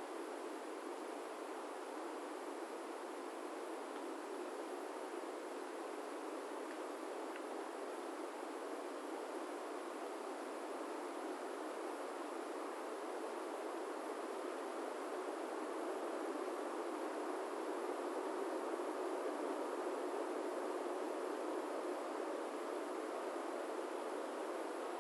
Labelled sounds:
Tawny Owl (Strix aluco)
- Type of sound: call